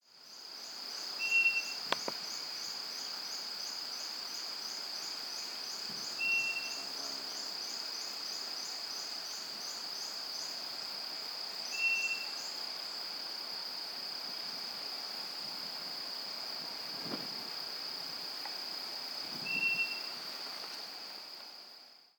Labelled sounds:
Short-tailed Scimitar Babbler (Napothera danjoui)
- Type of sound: call
- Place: Bach Ma National Park, Vietnam
- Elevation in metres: 1000
- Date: 2013-09-13 09:00